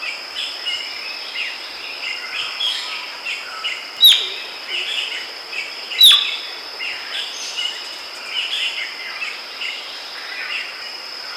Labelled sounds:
Sri Lanka Hill Myna (Gracula ptilogenys)
- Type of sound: call
- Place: Kudawa town, Ratnapura, Sabaragamuwa Province, Sri Lanka
- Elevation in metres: 300
- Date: 2007-03-08 06:30
- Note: One or two high up in canopy above Koskulana Ganga river near Kudawa